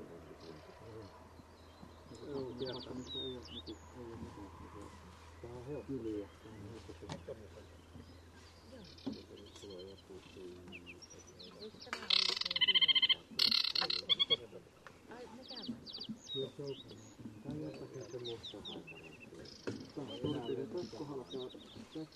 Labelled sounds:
Aquatic Warbler (Acrocephalus paludicola)
- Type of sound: song